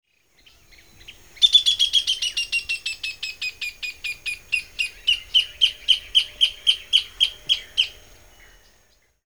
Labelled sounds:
Pale-legged Hornero (Furnarius leucopus)
- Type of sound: song
- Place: Caracaraí, Roraima, Brazil
- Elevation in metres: 50
- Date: 2022-01-10 07:44